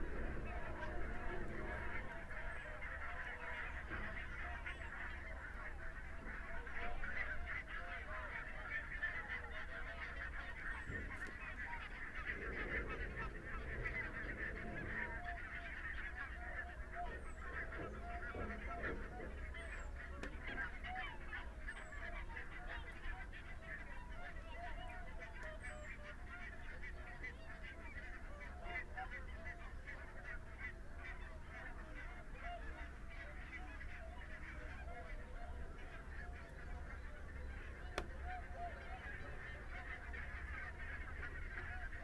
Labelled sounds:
Barnacle Goose (Branta leucopsis)
- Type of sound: call, flight call
- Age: adult
- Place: Caerlaverock WWT, Dumfriesshire, Scotland, United Kingdom
- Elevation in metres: 10
- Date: 2022-02-02 07:46
- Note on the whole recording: Barnacle geese call ... dpa 4060s in parabolic to MixPre3 ... not edited... background noise